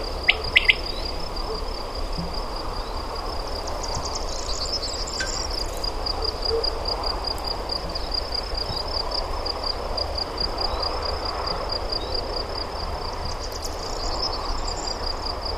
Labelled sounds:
Common Quail (Coturnix coturnix)
- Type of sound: song